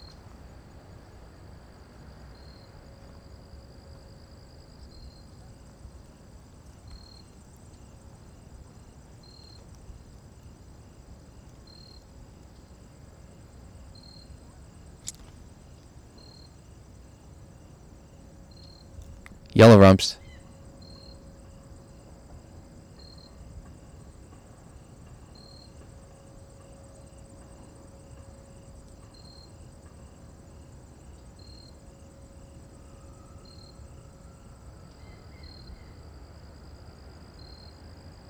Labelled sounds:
Myrtle Warbler (Setophaga coronata)
- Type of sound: flight call
- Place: Julian L. Capik Nature Preserve (near Sayreville), Middlesex County, New Jersey, United States
- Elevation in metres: 10
- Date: 2022-10-05 07:00